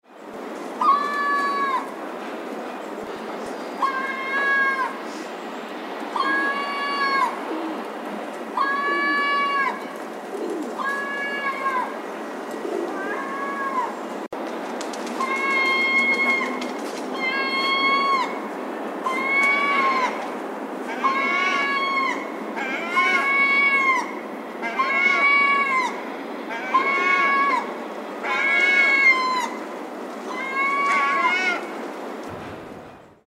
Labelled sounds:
European Herring Gull (Larus argentatus)
- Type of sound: call
- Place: Zuidoost Singelsgracht e.o., Den Haag, ZH, Netherlands
- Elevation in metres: 0
- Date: 2011-05-05 08:50
- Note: Mew-call. Iin de second part (0:18.5) a Lesser Black-backed Gull (Larus fuscus) joins in with his lower voice. [52.077, 4.325]